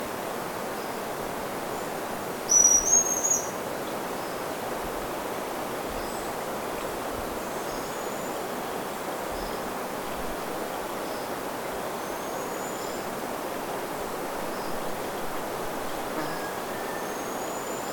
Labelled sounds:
Bronze-olive Pygmy Tyrant (Pseudotriccus pelzelni)
- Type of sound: song
- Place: El Incienso, Peru
- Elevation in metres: 2100
- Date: 2016-10-07 08:30